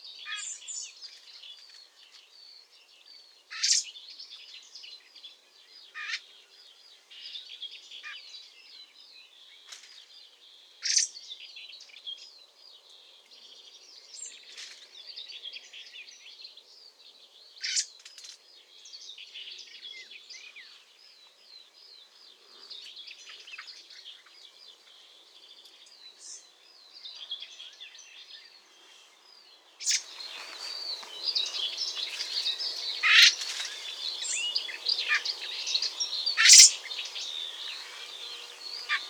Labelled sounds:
Common Blackbird (Turdus merula)